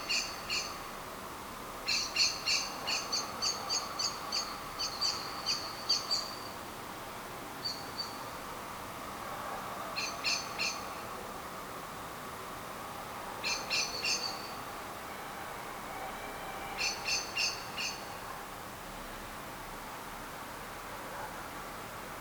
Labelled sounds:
Common Blackbird (Turdus merula)
- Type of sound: alarm call